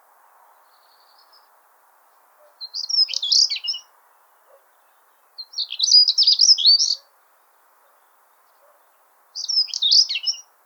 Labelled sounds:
European Stonechat (Saxicola rubicola)